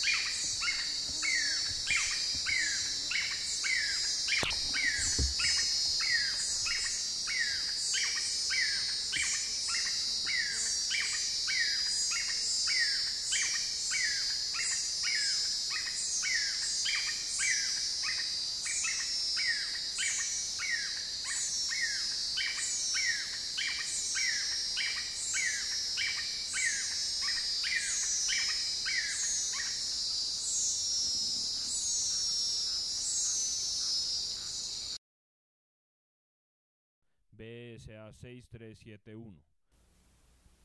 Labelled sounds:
White-fronted Nunbird (Monasa morphoeus)